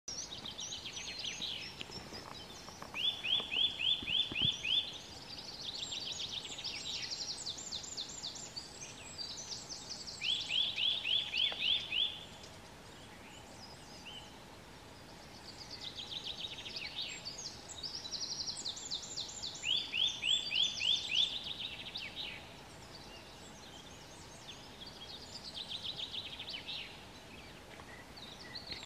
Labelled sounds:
Eurasian Nuthatch (Sitta europaea)
- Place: Debabarrena (near Mendaro), Gipuzkoa, Euskadi, Spain
- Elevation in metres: 50
- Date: 2021-03-27 09:00
- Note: Bosque mixto